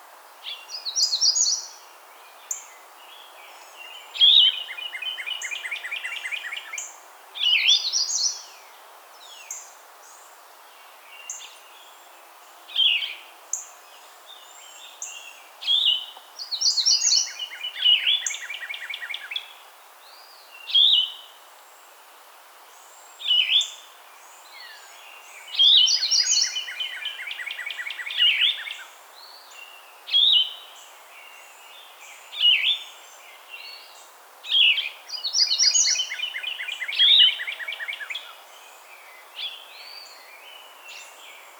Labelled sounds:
Yellow-throated Vireo (Vireo flavifrons)